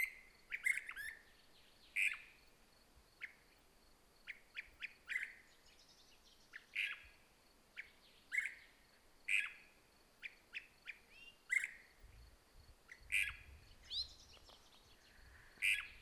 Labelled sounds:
Brown-crested Flycatcher (Myiarchus tyrannulus)
- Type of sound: call